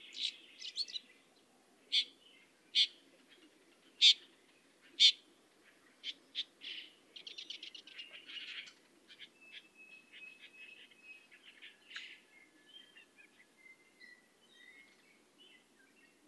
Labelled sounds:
Brown Shrike (Lanius cristatus)
- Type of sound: call, song
- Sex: male
- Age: adult
- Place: Cape Nanhui, China
- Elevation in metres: 0
- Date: 2022-06-16 07:06
- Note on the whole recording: fighting with blackbird